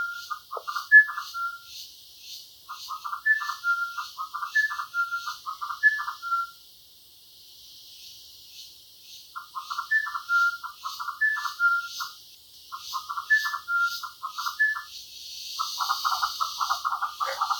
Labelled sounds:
Song Wren (Cyphorhinus phaeocephalus)
- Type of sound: call, duet, song
- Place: San Carlos, Provincia de Alajuela, Costa Rica
- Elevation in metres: 550
- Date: 2021-09-12 11:00